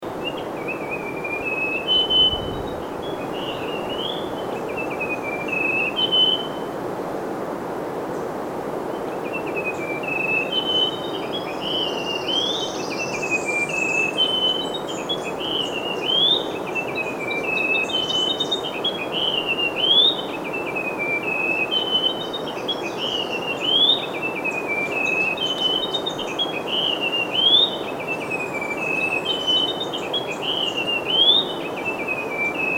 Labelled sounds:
Russet-crowned Warbler (Myiothlypis coronata)
- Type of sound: song
- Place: El Incienso, Peru
- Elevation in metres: 2100
- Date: 2016-10-06 07:00